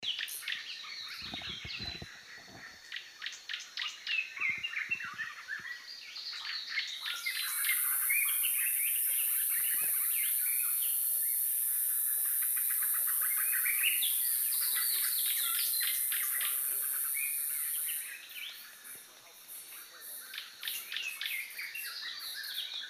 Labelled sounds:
Grey-backed Camaroptera (Camaroptera brevicaudata)
- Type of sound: song
- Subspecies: aschani
- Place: Primate Lodge, Kibale Forest National Park, Uganda
- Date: 2010-06-23 8:07